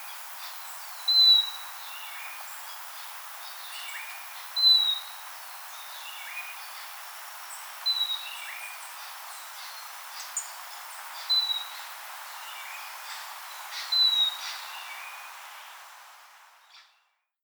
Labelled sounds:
Yellow-collared Chlorophonia (Chlorophonia flavirostris)
- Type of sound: call
- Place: Mashpi Road, Pichincha, Ecuador
- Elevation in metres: 1400
- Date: 2017-09-24 13:45